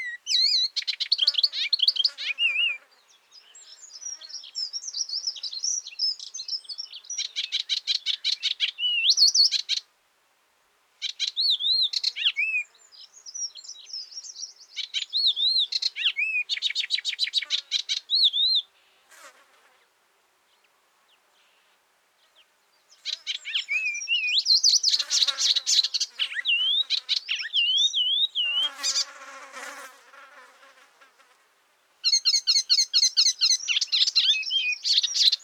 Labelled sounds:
Icterine Warbler (Hippolais icterina)
- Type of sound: song